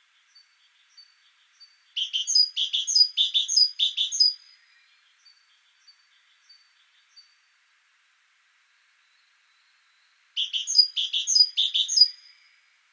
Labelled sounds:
Great Tit (Parus major)